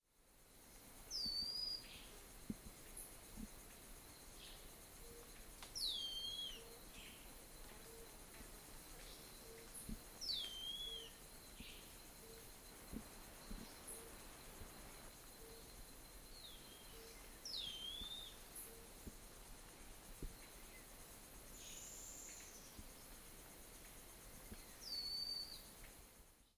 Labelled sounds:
Greenish Elaenia (Myiopagis viridicata)
- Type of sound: call
- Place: Tikal National Park, old airstrip, Peten, Guatemala
- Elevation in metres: 240
- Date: 2018-08-01 10:00
- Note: Seen well, as feeding on berries on edge of track leading to crocodile pond